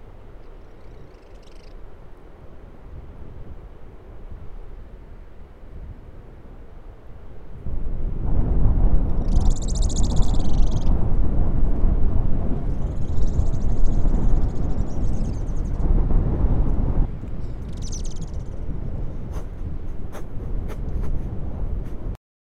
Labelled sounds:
Buff-winged Cinclodes (Cinclodes fuscus)
- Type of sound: call